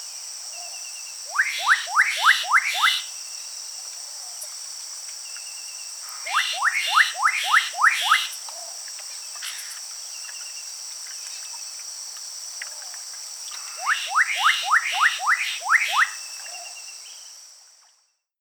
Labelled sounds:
Black-capped Donacobius (Donacobius atricapilla)
- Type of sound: song
- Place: Sani Lodge, Sucumbíos, Ecuador
- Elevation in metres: 240
- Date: 2019-05-15 17:00